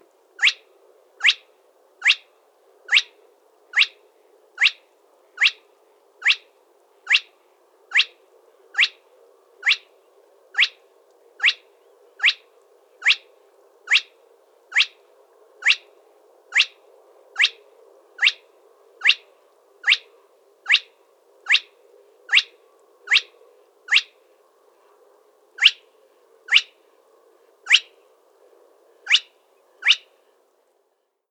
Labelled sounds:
Spotted Crake (Porzana porzana)
- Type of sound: song
- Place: Nene Washes, Cambs., United Kingdom
- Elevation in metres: 0
- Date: 2016-06-18 23:42
- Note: mild filtering to reduce traffic noise calling from rank grass